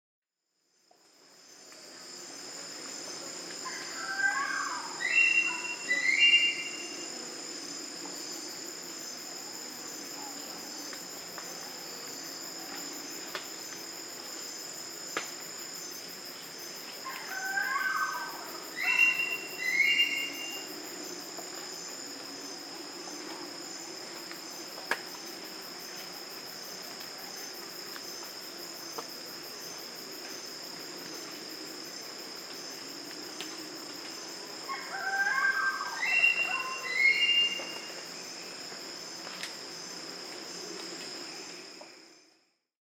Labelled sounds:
Dusky Megapode (Megapodius freycinet)
- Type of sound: song
- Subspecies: quoyii
- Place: Weda, Central Halmahera, North Maluku, Indonesia
- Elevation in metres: 80
- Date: 2019-09-01 08:00